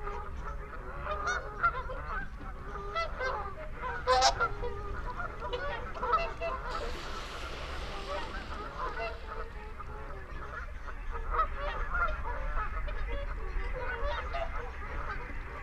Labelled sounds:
Barnacle Goose (Branta leucopsis)